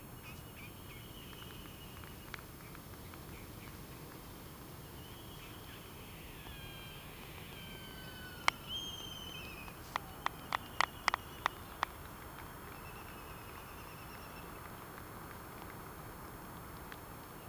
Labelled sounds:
Laysan Albatross (Phoebastria immutabilis)
- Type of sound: call